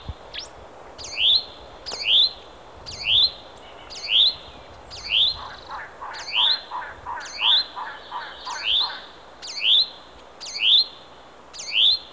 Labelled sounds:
Hutton's Vireo (Vireo huttoni)
- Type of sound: song
- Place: Cola de Caballo area, Nuevo Leon, Mexico
- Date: 2000-05-30 07:00
- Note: ID certainty 100%. (Archiv. tape 101 side B track 5 seq. B)